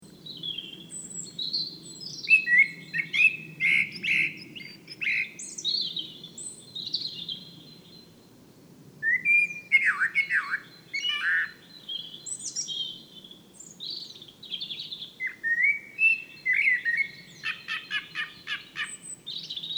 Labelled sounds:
Common Blackbird (Turdus merula)
- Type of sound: song
- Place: Rosenheim (near Flintsbach), Upper Bavaria, Bavaria, Germany
- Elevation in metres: 480
- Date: 2014-03-22 09:30